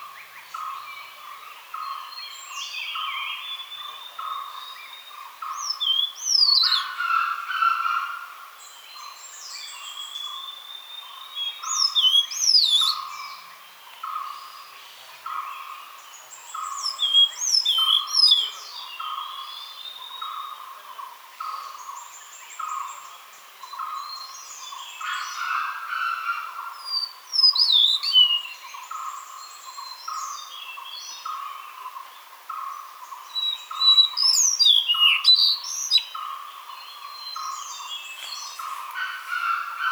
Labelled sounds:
White-bellied Blue Robin (Sholicola albiventris)
- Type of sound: song